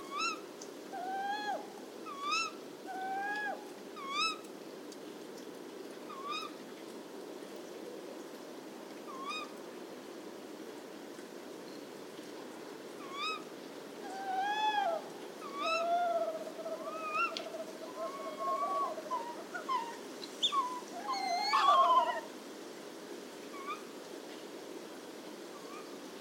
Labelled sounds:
Tawny Owl (Strix aluco)